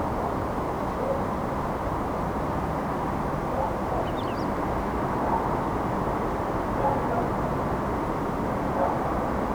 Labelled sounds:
Woodlark (Lullula arborea)
- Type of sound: nocturnal flight call
- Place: Mouroux, Seine-et-Marne, Île-de-France, France
- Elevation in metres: 140
- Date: 2024-03-14 05:00